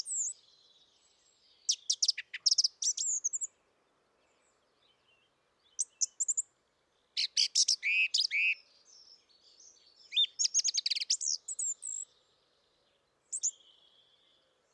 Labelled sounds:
Song Thrush (Turdus philomelos)